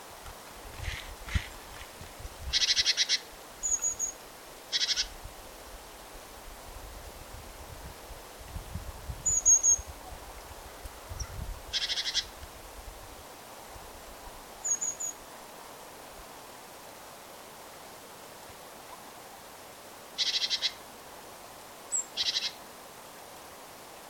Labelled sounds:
Great Tit (Parus major)
- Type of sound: alarm call, call
- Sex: female, male
- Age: adult
- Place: Zaborów, Gmina Leszno, Powiat warszawski zachodni, Mazowieckie, Poland
- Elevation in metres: 90
- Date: 2024-01-24 11:00
- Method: in the hand
- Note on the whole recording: Pair. The female's voice is gentle sissisi, the male's sharper